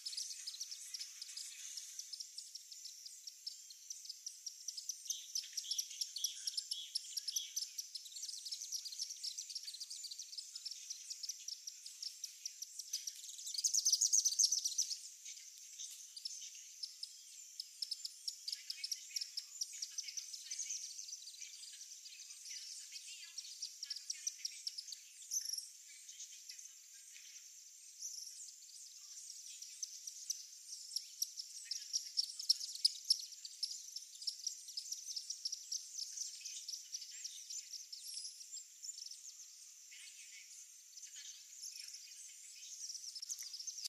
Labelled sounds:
Sick's Swift (Chaetura meridionalis)
- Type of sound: call